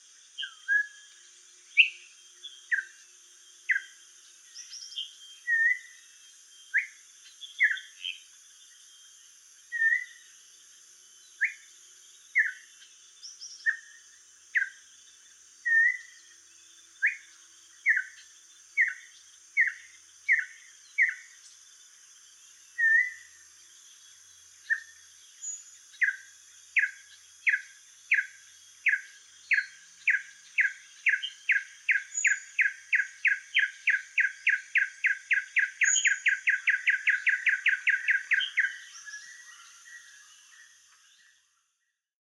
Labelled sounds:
Black-striped Sparrow (Arremonops conirostris)
- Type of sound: song